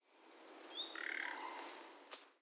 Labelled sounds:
Common Nightingale (Luscinia megarhynchos)
- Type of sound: call
- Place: ROD Browarnik (near Tychy), Tychy, śląskie, Poland
- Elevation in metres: 260
- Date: 2020-05-03 18:12
- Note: The edge of the forest, high pass filter 300 Hz 48 dB, ZOOM H1n